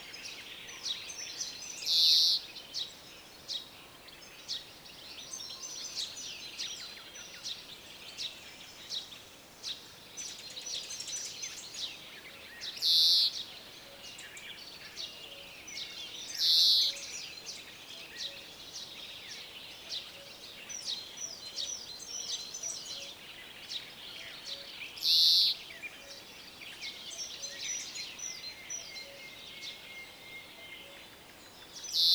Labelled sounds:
European Greenfinch (Chloris chloris)
- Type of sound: song